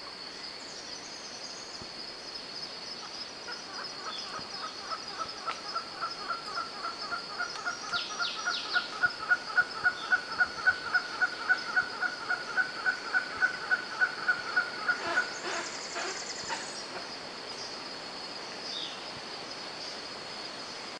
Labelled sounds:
Grey-headed Kite (Leptodon cayanensis)
- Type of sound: song